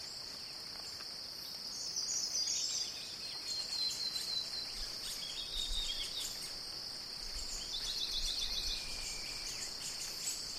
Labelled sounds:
Island Leaf Warbler (Phylloscopus poliocephalus)
- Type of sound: song